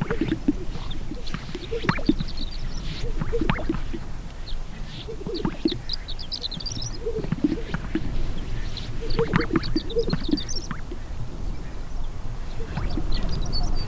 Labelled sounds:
Sage Grouse (Centrocercus urophasianus)
- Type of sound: song